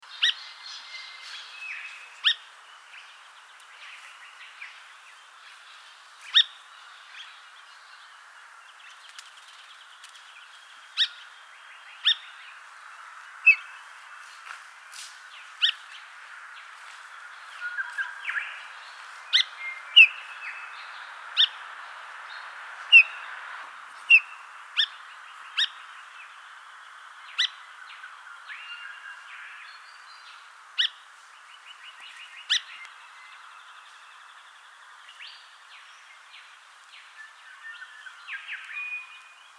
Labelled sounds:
Fuscous Honeyeater (Ptilotula fusca)
- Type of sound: song
- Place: Mt Ida, Heathcote, Greater Bendigo City, Victoria, Australia
- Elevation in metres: 360
- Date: 2015-10-16 06:41